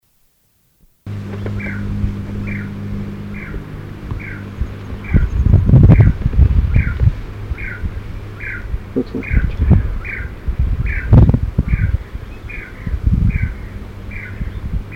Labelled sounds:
Tawny-breasted Tinamou (Nothocercus julius)
- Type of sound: song
- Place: Loja: Cajanuma, Ecuador
- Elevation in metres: 2650
- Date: 1991-04-04